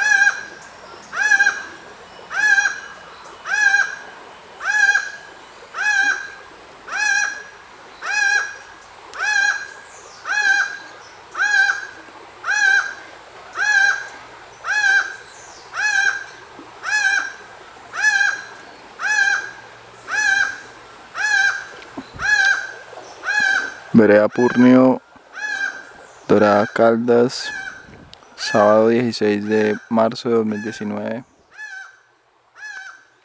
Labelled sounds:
Laughing Falcon (Herpetotheres cachinnans)
- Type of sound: call